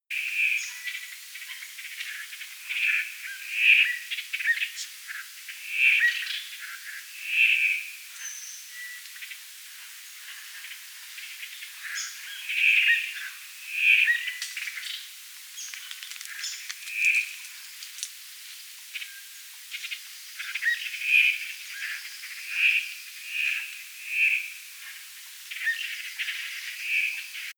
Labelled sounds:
Dark Batis (Batis crypta)
- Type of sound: song
- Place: Nyamigado camp (and day trips from here), Mafwemiro forest, Mpwapwa, Dodoma Region, Tanzania
- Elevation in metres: 1990
- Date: 2019-06-15 08:24